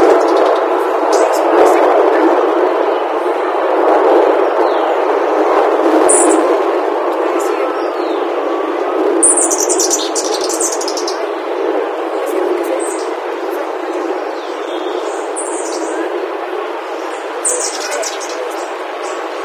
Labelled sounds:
Sparkling Violetear (Colibri coruscans)
- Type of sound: song